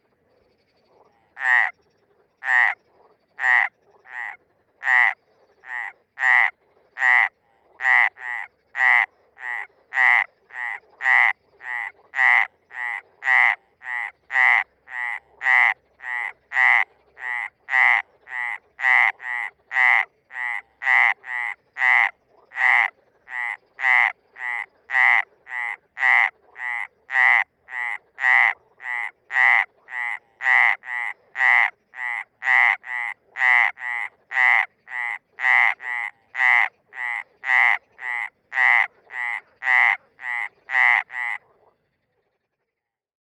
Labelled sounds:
Mediterranean Tree Frog (Hyla meridionalis)
- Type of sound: advertisement call